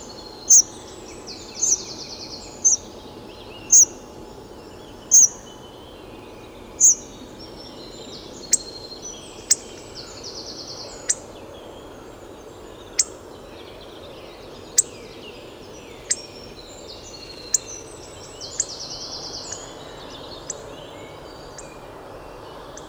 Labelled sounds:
Hawfinch (Coccothraustes coccothraustes)